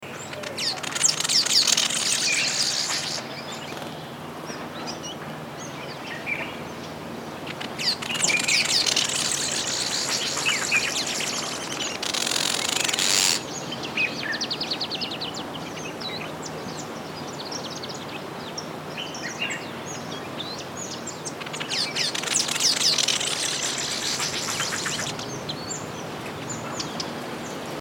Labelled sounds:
Golden-backed Weaver (Ploceus jacksoni)
- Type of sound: song
- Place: PDs Patch, W of Arusha, Arusha Region, Tanzania
- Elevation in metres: 1400
- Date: 2017-11-07 12:17
- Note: Non breeding plumage in a known colony. Identified as this species by Pete Davison